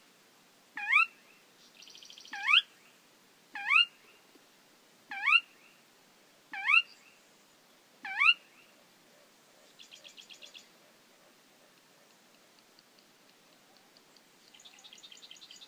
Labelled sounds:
Sora (Porzana carolina)
- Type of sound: per-weep
- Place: Invermay No. 305 (near Invermay), Division No. 9, Saskatchewan, Canada
- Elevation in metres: 500
- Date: 2015-07-03
- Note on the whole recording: Exact time of recording not known. Recorded opportunistically with iPhone 5c while banding Rails overnight (evening of July 2 to morning of July 3) for Bird Studies Canada. Modifications: Amplification 10